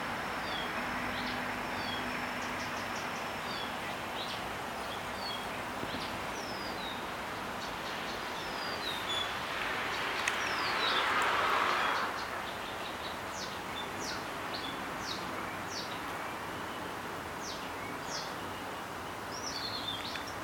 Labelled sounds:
Blyth's Reed Warbler (Acrocephalus dumetorum)
- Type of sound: song
- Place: Stockholm, Stockholm Municipality, Stockholms län, Sweden
- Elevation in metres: 30
- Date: 2021-06-02 18:36